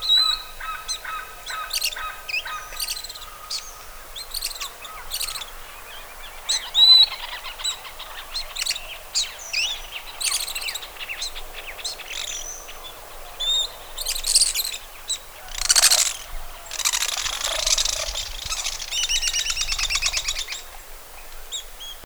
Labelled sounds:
Southern Beardless Tyrannulet (Camptostoma obsoletum)
- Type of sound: canto/chamado